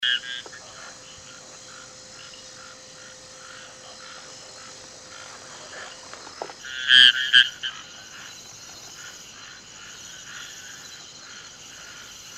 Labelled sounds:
Dendropsophus marmoratus
- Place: Napo, 5 kilometer south of Tena, Ecuador
- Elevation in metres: 630
- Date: 1987-10-20 22:00
- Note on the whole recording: The spoken text of Hoogmoed has been pasted behind the sound fragment. ID by Hoogmoed: Hyla marmorata